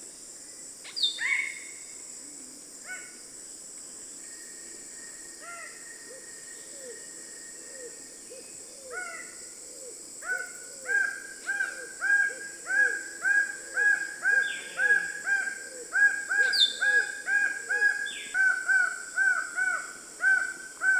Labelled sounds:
Red Bird-of-paradise (Paradisaea rubra)
- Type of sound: call